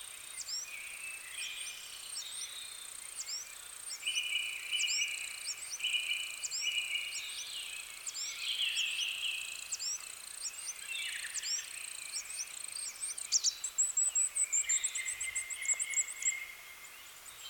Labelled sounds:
Coal Tit (Periparus ater)
- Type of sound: song